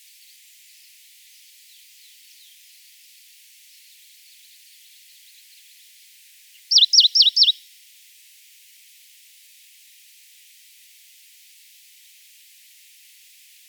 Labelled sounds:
Dusky Warbler (Phylloscopus fuscatus)
- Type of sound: song